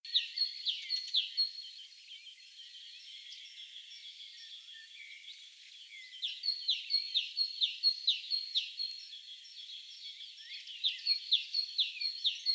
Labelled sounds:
Great Tit (Parus major)
- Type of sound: song
- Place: Gedser, Danmarksgade, Denmark
- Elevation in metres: 8
- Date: 2010-05-09 05:15